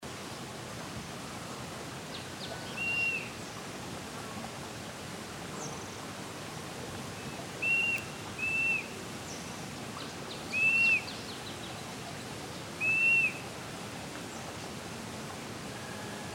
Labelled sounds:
Streak-throated Bush Tyrant (Myiotheretes striaticollis)
- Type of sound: call
- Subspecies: striaticollis
- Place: Carchi: Loma Laurel, Ecuador
- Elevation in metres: 2350
- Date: 1997-08-13 13:40